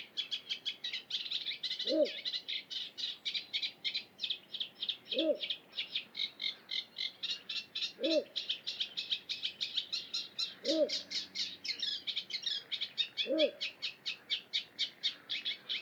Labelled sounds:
Little Bittern (Ixobrychus minutus)
- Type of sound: song